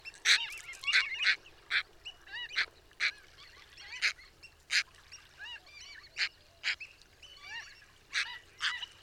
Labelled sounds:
Yellow-crowned Night Heron (Nyctanassa violacea)
- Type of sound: alarm call, flight call
- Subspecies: bancrofti
- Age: adult
- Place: Paredones, Ahome, Sinaloa, Mexico
- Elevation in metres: 0
- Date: 2020-07-01 08:30
- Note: wildtronics mono. amplified tascam Dr05